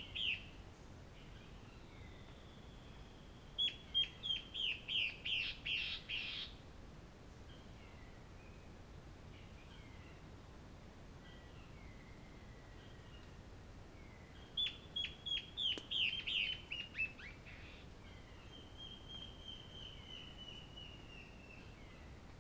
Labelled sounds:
Peruvian Warbling Antbird (Hypocnemis peruviana)
- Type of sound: song